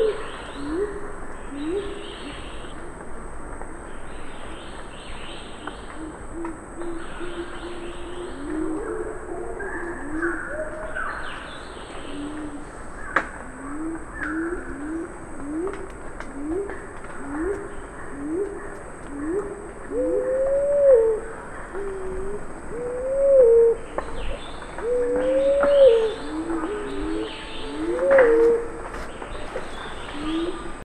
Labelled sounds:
Beautiful Fruit Dove (Ptilinopus pulchellus)
- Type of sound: song